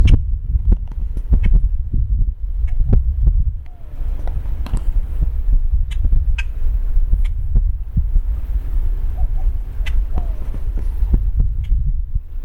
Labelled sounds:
Great-tailed Grackle (Quiscalus mexicanus)
- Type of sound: call
- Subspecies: peruvianus
- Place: Rincon De la Vieja NP, Costa Rica
- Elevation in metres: 800
- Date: 2022-04-18 17:30
- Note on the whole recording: Including possibly some imitation of Melodious Blackbird